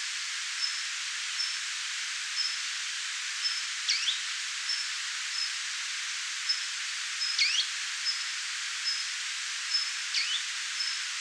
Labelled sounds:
Pallas's Leaf Warbler (Phylloscopus proregulus)
- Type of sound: call